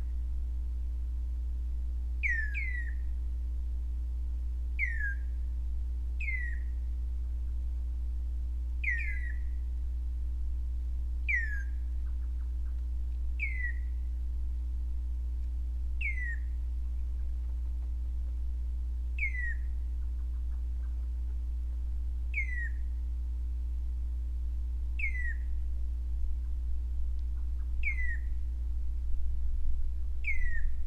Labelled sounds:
Chestnut-crowned Antpitta (Grallaria ruficapilla)